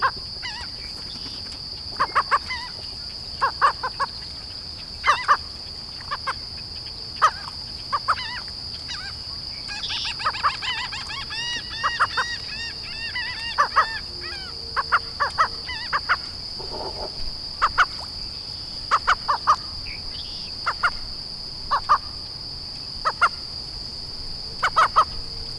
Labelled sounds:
Laughing Gull (Leucophaeus atricilla)
- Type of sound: call
- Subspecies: megalopterus
- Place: Lake Road, St. Tammany Parish, Louisiana, United States
- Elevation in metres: 0
- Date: 2016-05-16 07:00